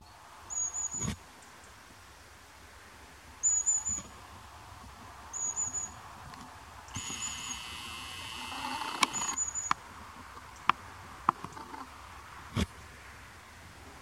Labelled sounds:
Long-tailed Tit (Aegithalos caudatus)
- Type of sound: call
- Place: Gmina Barcin, żniński, kujawsko-pomorskie, Poland
- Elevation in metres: 70
- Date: 2016-10-10 17:00
- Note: Phylloscopus sp. ?